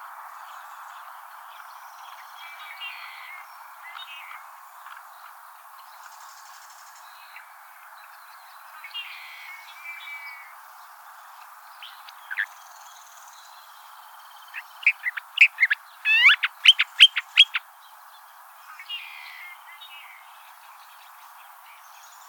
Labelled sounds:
California Thrasher (Toxostoma redivivum)
- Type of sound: song